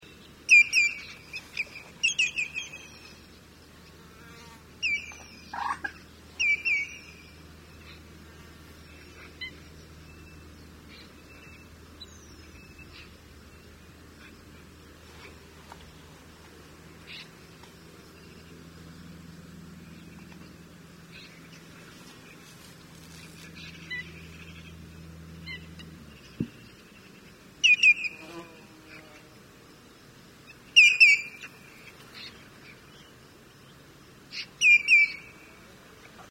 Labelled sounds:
Common Greenshank (Tringa nebularia)
- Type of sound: flight call
- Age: adult
- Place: Torres de Segre, Segrià, Catalunya, Spain
- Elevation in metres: 120
- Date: 2021-08-23 10:00